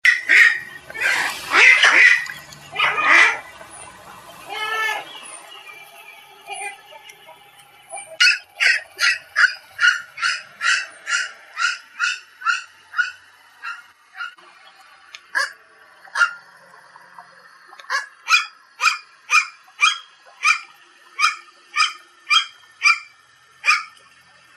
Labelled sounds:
Brazilian Merganser (Mergus octosetaceus)
- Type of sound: call
- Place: Patrocínio-MG, Brazil
- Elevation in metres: 900
- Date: 2012-06-11 09:00